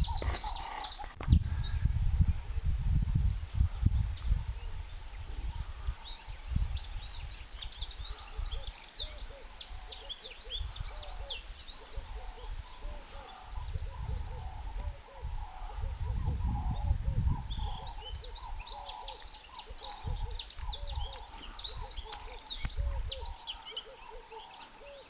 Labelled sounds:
Cape Canary (Serinus canicollis)
- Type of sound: song